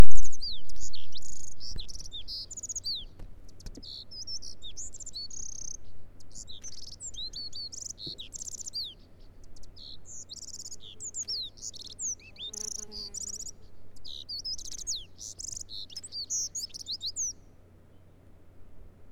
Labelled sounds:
Grass Wren (Cistothorus platensis)
- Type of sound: song
- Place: Muñamachay, La Paz, BO, Bolivia
- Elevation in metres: 3450
- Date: 2006-02-10 11:00
- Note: Habitat: Bunch grass slopes. Weather: Cold, overcast. Perch height: 1m. Distance to observer: 10m. Id-ed by: Sight. Sex of main vocalizer: M. Number vocalizing: 2